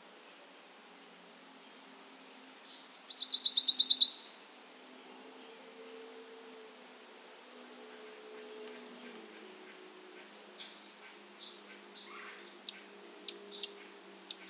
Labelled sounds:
Cerulean Warbler (Setophaga cerulea)